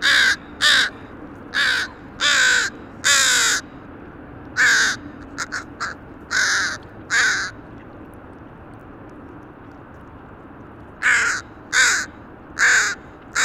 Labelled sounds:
American Crow (Corvus brachyrhynchos)
- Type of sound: call